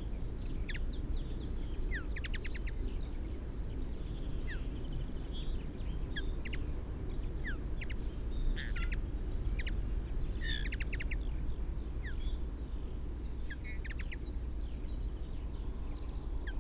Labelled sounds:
Common Linnet (Linaria cannabina)